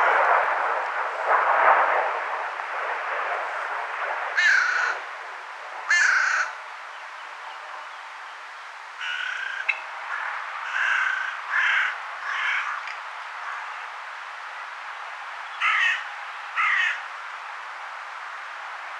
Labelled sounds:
Carrion Crow (Corvus corone)
- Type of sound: call